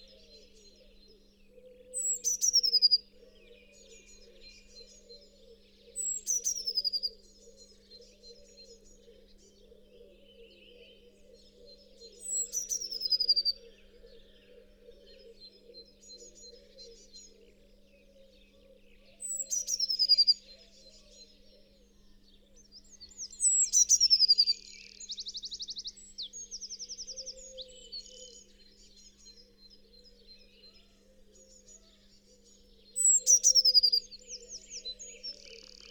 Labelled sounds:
Eurasian Blue Tit (Cyanistes caeruleus)
- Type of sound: song